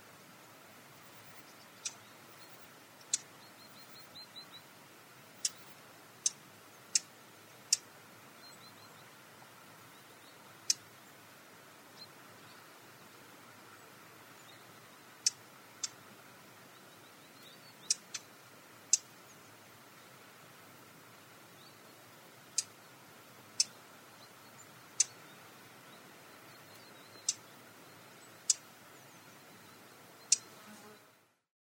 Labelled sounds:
Lesser Whitethroat (Curruca curruca)
- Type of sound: call